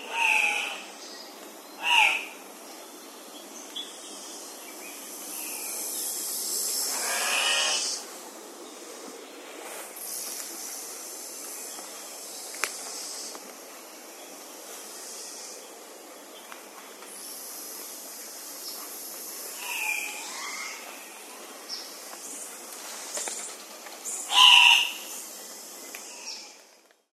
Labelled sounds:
Andean Cock-of-the-rock (Rupicola peruvianus)
- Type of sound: song